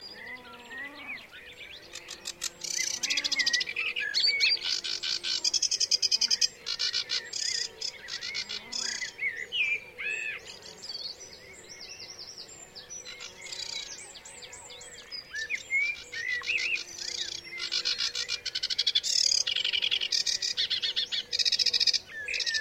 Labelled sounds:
Sedge Warbler (Acrocephalus schoenobaenus)
- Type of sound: song
- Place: Marais-Vernier, Eure, Normandie, France
- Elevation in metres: 0
- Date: 2019-05-23 21:00